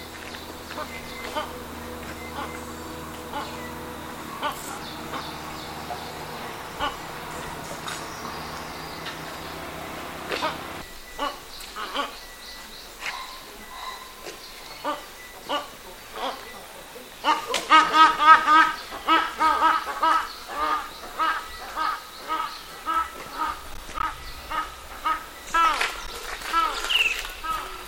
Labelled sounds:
Crested Ibis (Nipponia nippon)
- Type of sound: call
- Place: Changqing nature reserve, Shaanxi, China
- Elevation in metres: 2000
- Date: 2015-05-25 07:30